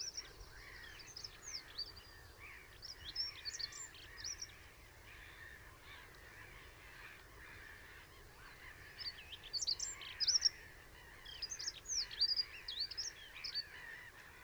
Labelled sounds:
Dunnock (Prunella modularis)
- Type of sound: song